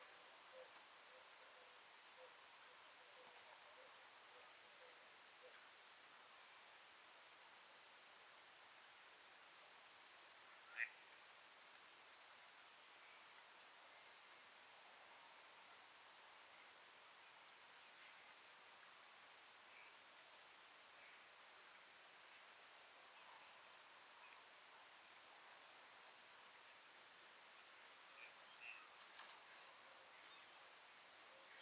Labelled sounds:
Eurasian Penduline Tit (Remiz pendulinus)
- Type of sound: call
- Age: adult, juvenile
- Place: Quelfes, Olhão, Faro, Portugal
- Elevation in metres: 0
- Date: 2021-10-24 09:00